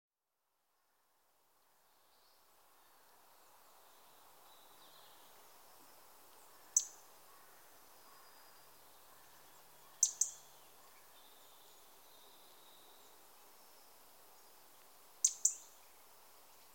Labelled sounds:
European Robin (Erithacus rubecula)
- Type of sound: song
- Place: Foxley Wood Nr Themelthorpe Norfolk, United Kingdom
- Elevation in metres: 50
- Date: 2017-02-17 13:00
- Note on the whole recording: Recording not modified. Oak Standards with Hazel understorey